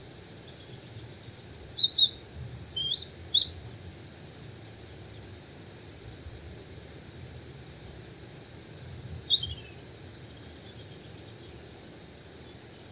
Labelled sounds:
European Robin (Erithacus rubecula)
- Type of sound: song